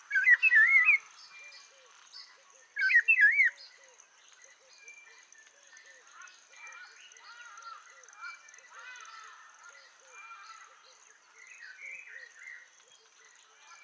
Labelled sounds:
Red-capped Robin-Chat (Cossypha natalensis)
- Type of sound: song
- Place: St Lucia area, Kwazulu-Natal, South Africa
- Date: 2014-11-01 16:00
- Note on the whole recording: Song with several imitations